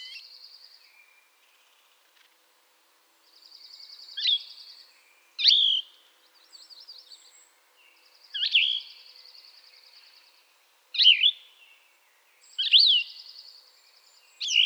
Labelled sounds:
Cassin's Vireo (Vireo cassinii)
- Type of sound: song